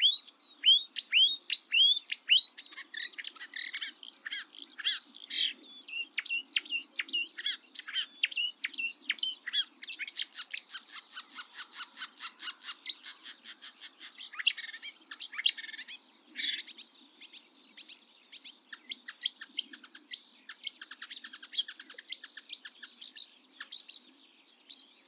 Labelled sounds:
Marsh Warbler (Acrocephalus palustris)
- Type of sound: song